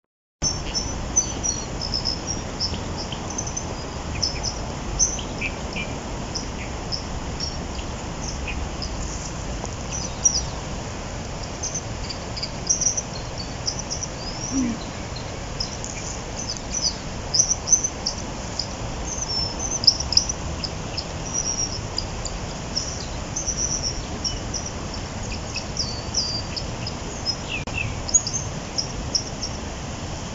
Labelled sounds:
White-throated Dipper (Cinclus cinclus)
- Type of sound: song
- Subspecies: aquaticus
- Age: adult
- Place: Valdagno, Provincia di Vicenza, Veneto, Italy
- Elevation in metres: 240
- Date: 2022-01-17 09:30